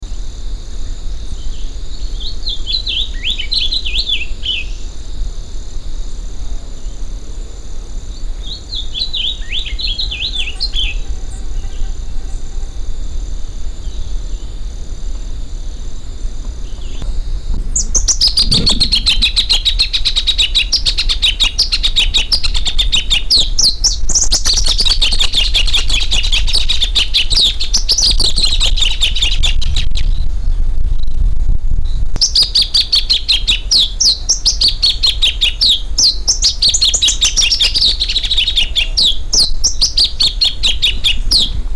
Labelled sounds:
Southern Yellowthroat (Geothlypis velata)
- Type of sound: song
- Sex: male
- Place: Fazenda Bolandeira, Comandatuba, Una, Bahia State, Brazil
- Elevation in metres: 10
- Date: 2009-01-31 09:00